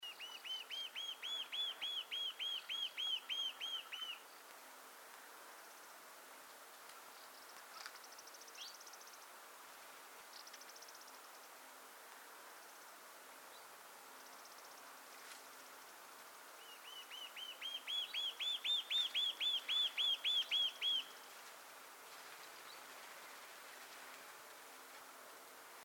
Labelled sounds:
Arabian Babbler (Argya squamiceps)
- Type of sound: song
- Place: Al Bahah, Al Mandaq, Al Bahah Province, Saudi Arabia
- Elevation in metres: 2100
- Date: 2021-11-29 08:17